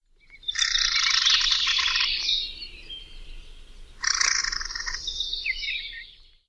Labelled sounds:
Mistle Thrush (Turdus viscivorus)
- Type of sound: alarm call
- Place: Toivakka, Jyväskylä, Central Finland, Finland
- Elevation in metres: 180
- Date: 2007-04-24 07:00